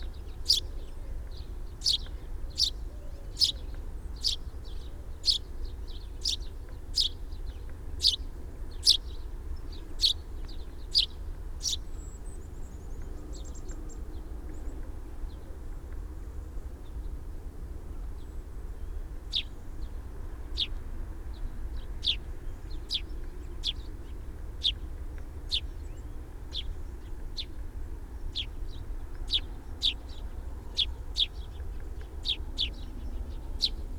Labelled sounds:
Eurasian Tree Sparrow (Passer montanus)
- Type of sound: call